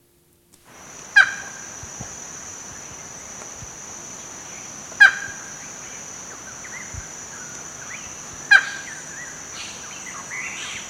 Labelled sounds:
Papuan Eagle (Harpyopsis novaeguineae)
- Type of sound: call
- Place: Cyclops Mountains, very near Sentani, Papua, Indonesia
- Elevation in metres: 450
- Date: 2009-10-14 6:00
- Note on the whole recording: Remarkably, this bird lives within earshot of paging at the airport (DJJ). The Cyclops Mts. are a giant amphitheater